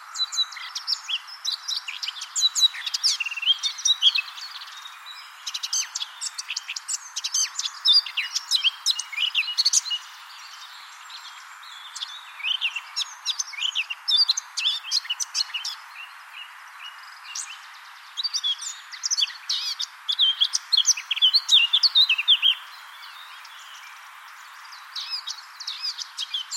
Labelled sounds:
Eurasian Blackcap (Sylvia atricapilla)
- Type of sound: song